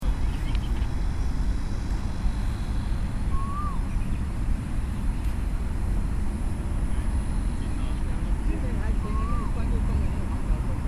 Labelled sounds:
Asian Koel (Eudynamys scolopaceus)
- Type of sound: call
- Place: Taiwan (near Taipei), New Taipei City, Taiwan
- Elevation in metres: 20
- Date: 2019-05-25 10:41